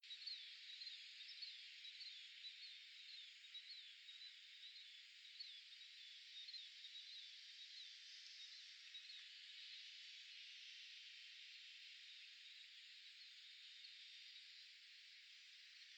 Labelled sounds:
Killdeer (Charadrius vociferus)
- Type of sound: flight call
- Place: Norman, Cleveland County, Oklahoma, United States
- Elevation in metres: 360
- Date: 2019-09-17 08:30
- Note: High and low pass filtered (2000, 5000 Hz respectively, 48 dB) in Audacity. Recorded flight calls from 3 individual flock flying overhead. Recording equipment: Marantz Solid State Recorder PMD561, Sennheiser Shotgun Microphone MKE 600